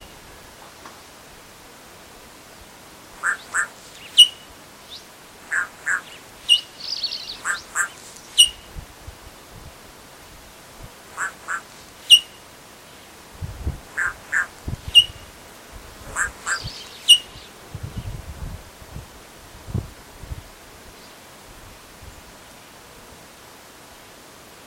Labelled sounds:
Bokmakierie (Telophorus zeylonus)
- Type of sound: song
- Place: Patatsfontein, Montagu, Western Cape, South Africa
- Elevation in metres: 540
- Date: 2015-05-05 12:19
- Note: wukwuk-chik song phrase